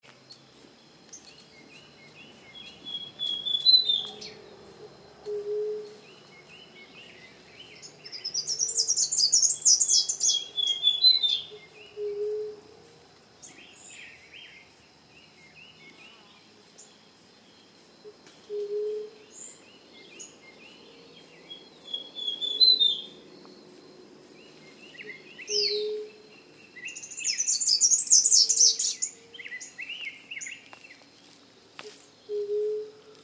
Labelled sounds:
Grey-and-gold Warbler (Myiothlypis fraseri)
- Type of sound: song
- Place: Vilcambamba, Ecuador
- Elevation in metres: 1700
- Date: 2014-12-17 07:00
- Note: It was in a stream valley of Izhcayluma Hostal grounds in prosopis thicket, along with another warbler I am yet to identify